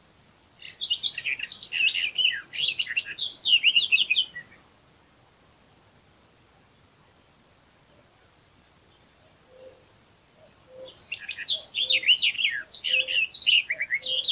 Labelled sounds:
Barred Warbler (Curruca nisoria)
- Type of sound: song